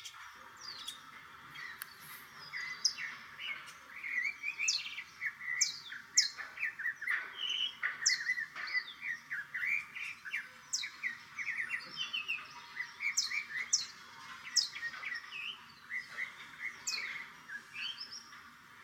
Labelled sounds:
Tropical Mockingbird (Mimus gilvus)
- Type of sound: song